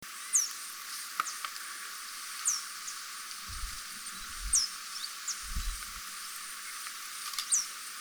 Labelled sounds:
Gilt-edged Tanager (Tangara cyanoventris)
- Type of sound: call
- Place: Guaratinga, Bahia, Brazil
- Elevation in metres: 200
- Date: 2017-08-16 11:00
- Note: FCF2282 - Fonoteca Casa da Floresta